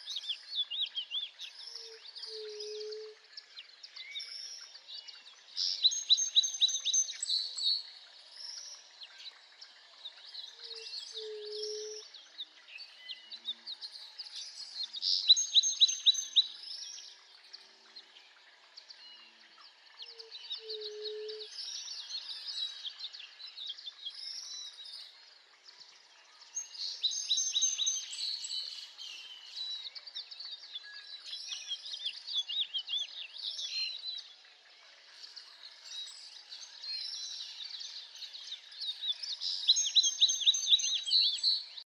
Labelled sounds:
Song Sparrow (Melospiza melodia)
- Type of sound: song